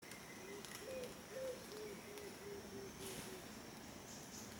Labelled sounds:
Eastern Bronze-naped Pigeon (Columba delegorguei)
- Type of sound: song
- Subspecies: sharpei
- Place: ጉራፈርዳ።, Bench Maji, Southern Nations, Nationalities, and People's Region, Ethiopia
- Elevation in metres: 985
- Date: 2018-08-05 15:30